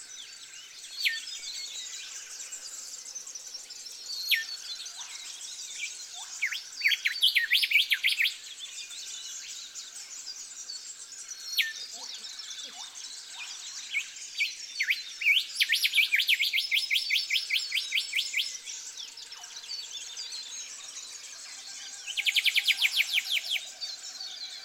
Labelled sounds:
Rufous Whistler (Pachycephala rufiventris)
- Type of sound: song
- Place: Mitchell Park, Cattai National Park, New South Wales, Australia
- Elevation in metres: 10
- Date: 2015-11-28 06:30